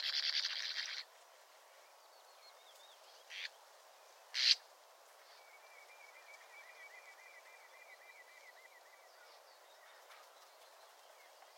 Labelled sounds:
Sand Martin (Riparia riparia)